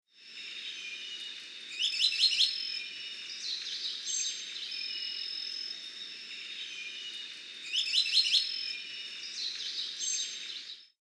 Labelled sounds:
Wedge-billed Woodcreeper (Glyphorynchus spirurus)
- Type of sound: song
- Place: Las Heliconias Lodge, Alajuela, Costa Rica
- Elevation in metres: 800
- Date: 2010-03-25 06:40